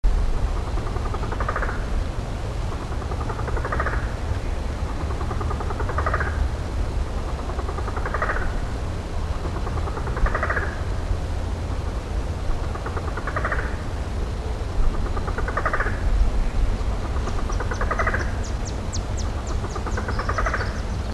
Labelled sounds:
Barred Forest Falcon (Micrastur ruficollis)
- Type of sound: call
- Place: Calilegua NP, Jujuy, Argentina
- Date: 1997-09-30
- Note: A long time after playback of song